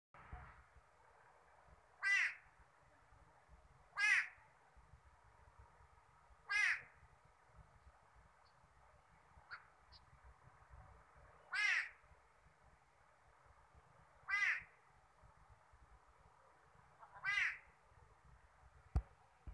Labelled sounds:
White-bellied Go-away-bird (Crinifer leucogaster)
- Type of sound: call
- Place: tawi conservancy, amboseli, Kenya
- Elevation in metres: 1200
- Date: 2017-06-07 08:30